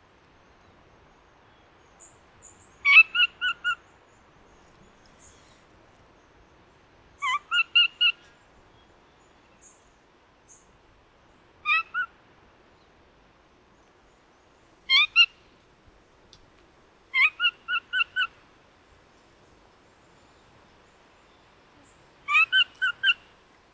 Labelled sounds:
Green Rosella (Platycercus caledonicus)
- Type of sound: call